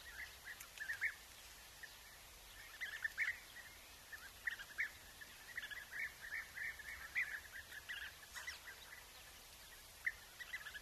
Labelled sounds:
European Bee-eater (Merops apiaster)